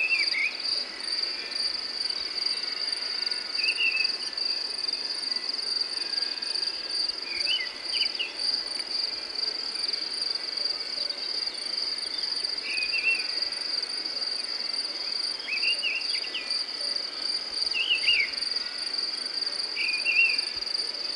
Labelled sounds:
Mistle Thrush (Turdus viscivorus)
- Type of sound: song